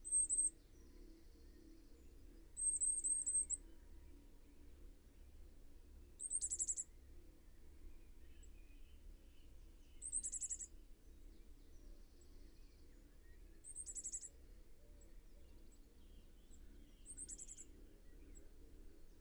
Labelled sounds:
Coal Tit (Periparus ater)
- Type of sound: call